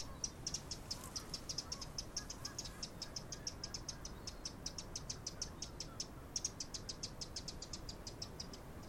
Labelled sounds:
Eurasian Wren (Troglodytes troglodytes)
- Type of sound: alarm call
- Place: Copeland Island, County Down, Northern Ireland, United Kingdom
- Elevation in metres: 30
- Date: 2014-08-08 06:00
- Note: Alarm calls from a Wren that has encountered the sound recordist. The delivery rate of each clicking note (synonymised by me as 'tekking' notes) is around 3 per 0.5s - slightly faster than in XC190954 (in the latter, the clicks come across as more clearly enunciated syllables at a rate of around 4 per 0.5s). However, the same basic notes, when fused together at a faster rate, form a trill in XC190953 (to the human ear, an uncountable delivery rate of around 15 per 0.5s)